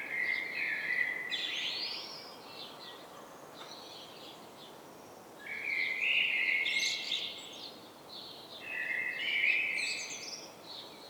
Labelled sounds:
Common Blackbird (Turdus merula)
- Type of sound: song